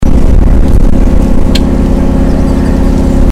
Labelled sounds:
Carib Grackle (Quiscalus lugubris)
- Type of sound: song
- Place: Cabo de la Vela (Guajira), Colombia
- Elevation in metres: 50
- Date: 2005-07-26 08:00